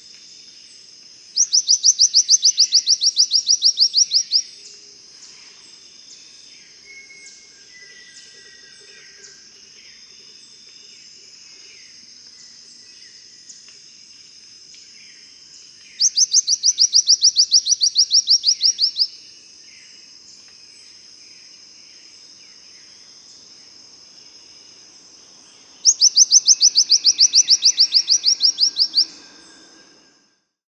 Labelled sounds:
White-browed Gnatcatcher (Polioptila bilineata)
- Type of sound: song